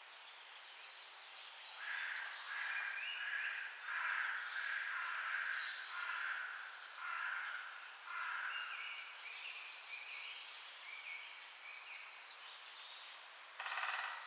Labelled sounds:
Grey-headed Woodpecker (Picus canus)
- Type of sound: drumming